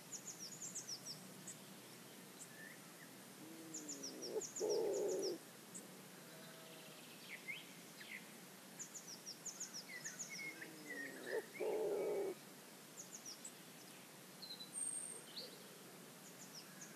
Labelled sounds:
Common Wood Pigeon (Columba palumbus)